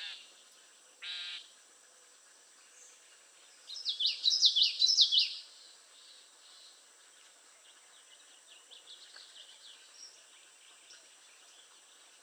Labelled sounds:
Common Yellowthroat (Geothlypis trichas)
- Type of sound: song